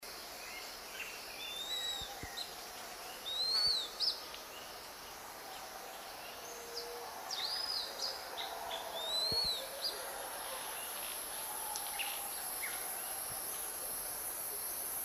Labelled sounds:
Rufous-thighed Kite (Harpagus diodon)
- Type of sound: flight call
- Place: Parque Natural Municipal de Nova Iguaçu, Brazil
- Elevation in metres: 100
- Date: 2009-09-27 13:30